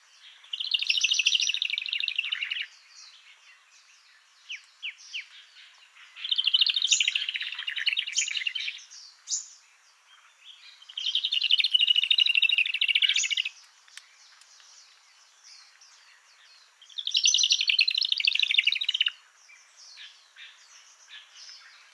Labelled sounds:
Rufous-tailed Robin (Larvivora sibilans)
- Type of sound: subsong
- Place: Pak Sha O, Sai Kung District, New Territories, Hong Kong, China
- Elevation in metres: 70
- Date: 2015-03-21 11:30
- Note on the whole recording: Evergreen broadleaf secondary forest. Normalised, 24dB HP 1kHz